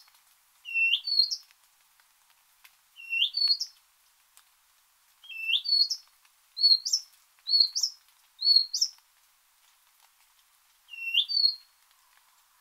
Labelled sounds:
Blyth's Reed Warbler (Acrocephalus dumetorum)